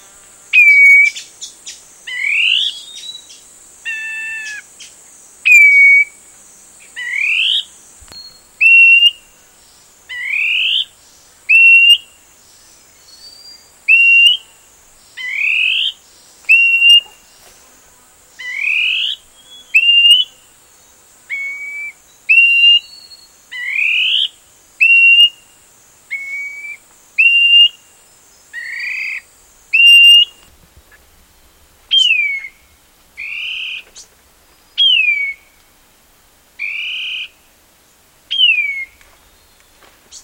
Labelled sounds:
Streaked Wren-Babbler (Gypsophila brevicaudata)